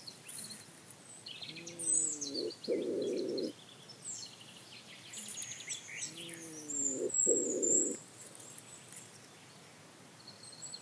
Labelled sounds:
Common Wood Pigeon (Columba palumbus)